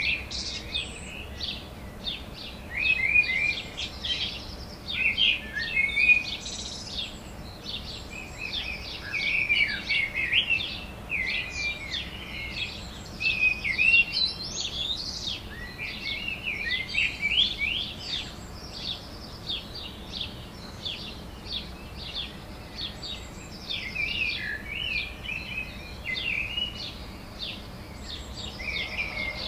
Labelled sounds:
Common Blackbird (Turdus merula)
- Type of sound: song